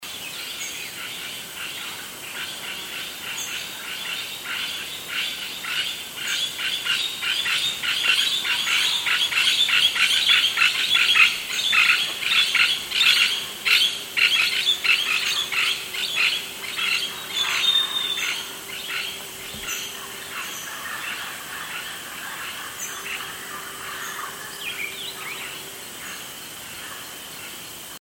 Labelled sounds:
Dusky Parrot (Pionus fuscus)
- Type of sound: flight call
- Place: Paragominas, State of Pará, Brazil
- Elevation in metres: 80
- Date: 2021-04-09 07:00
- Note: Recording made by Audiomoth